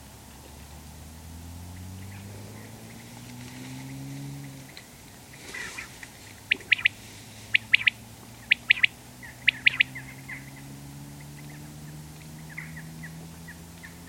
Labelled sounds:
Common Quail (Coturnix coturnix)
- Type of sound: song